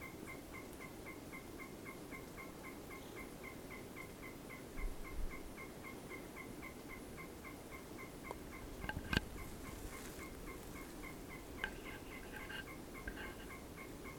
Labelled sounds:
Long-tailed Tapaculo (Scytalopus micropterus)
- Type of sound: call